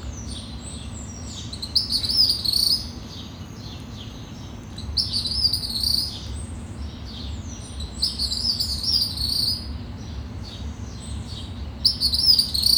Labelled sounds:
Grey Kingbird (Tyrannus dominicensis)